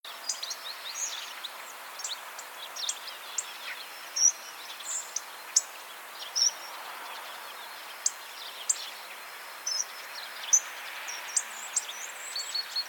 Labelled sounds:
Hawfinch (Coccothraustes coccothraustes)
- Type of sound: call, song
- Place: Rodersdorf, Dorneck, Solothurn, Switzerland
- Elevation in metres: 360
- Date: 2021-01-23 09:00